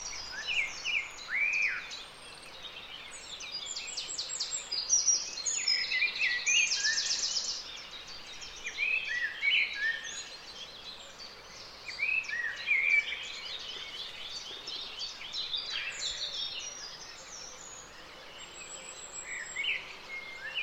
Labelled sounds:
Common Blackbird (Turdus merula)
- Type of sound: song
- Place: Grand Poitiers, Vienne, Nouvelle-Aquitaine, France
- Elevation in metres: 80
- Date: 2020-03-28 07:30